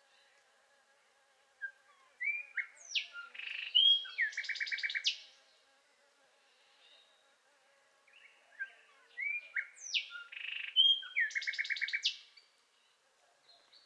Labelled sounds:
Sinaloa Wren (Thryophilus sinaloa)